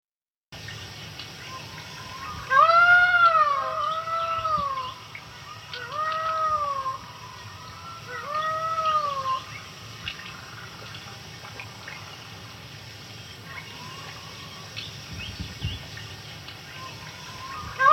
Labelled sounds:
Green Peafowl (Pavo muticus)
- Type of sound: song
- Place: Cat Tien National Park, Cochinchina, Vietnam
- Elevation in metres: 100